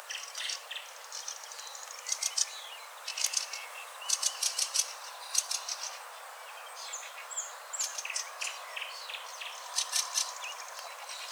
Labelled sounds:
Thrush Nightingale (Luscinia luscinia)
- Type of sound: song
- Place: Unteres Odertal (Nationalpark)--Heuzugwiesen, Germany
- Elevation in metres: 0
- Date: 2023-05-21 20:26